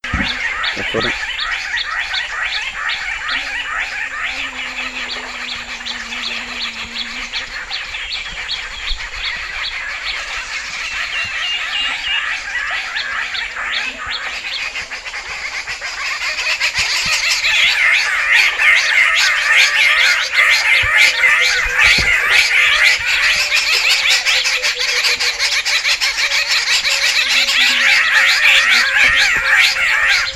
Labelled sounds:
Blackcap Babbler (Turdoides reinwardtii)
- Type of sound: call
- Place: Mole National Park, Ghana
- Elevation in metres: 460
- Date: 2013-09-22 09:20
- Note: Group calling in river-edge forest on Mole river near Mognori village